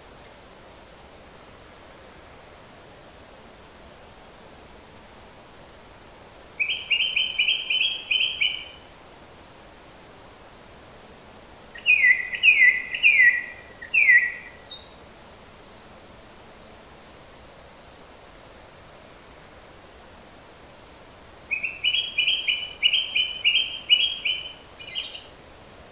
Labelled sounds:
Song Thrush (Turdus philomelos)
- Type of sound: song